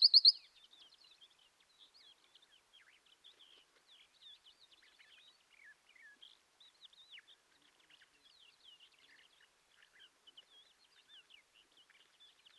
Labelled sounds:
Pleske's Ground Jay (Podoces pleskei)